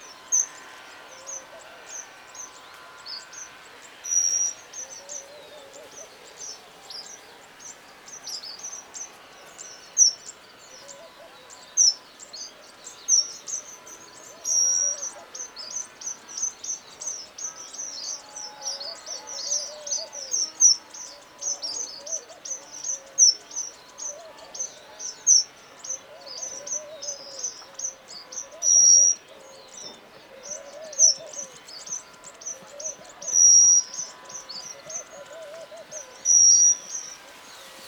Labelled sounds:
Red Avadavat (Amandava amandava)